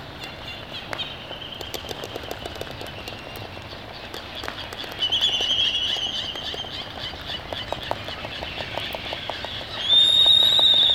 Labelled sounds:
Laysan Albatross (Phoebastria immutabilis)